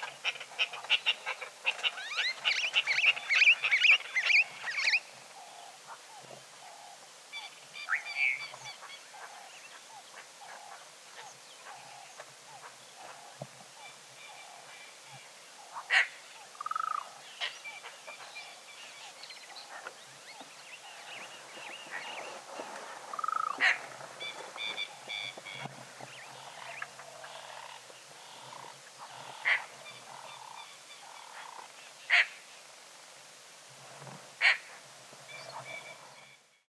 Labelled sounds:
Lilac-breasted Roller (Coracias caudatus)
- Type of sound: call